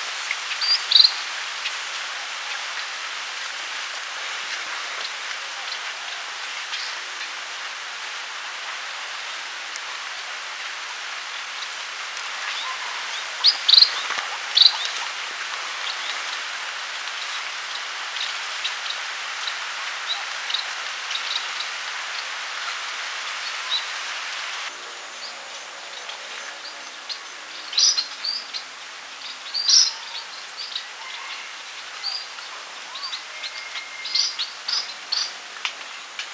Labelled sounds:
White-rumped Munia (Lonchura striata)